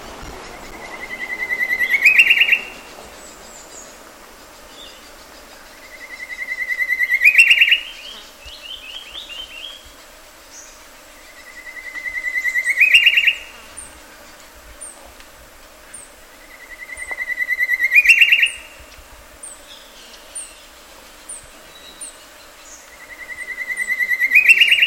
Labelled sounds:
Drab Whistler (Pachycephala griseonota)
- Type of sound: call, song
- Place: Weda, Central Halmahera, North Maluku, Indonesia
- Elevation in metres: 80
- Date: 2015-10-25 09:00